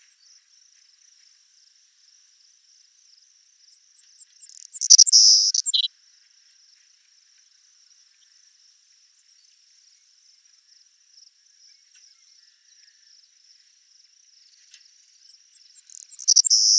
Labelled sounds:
Savannah Sparrow (Passerculus sandwichensis)
- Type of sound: song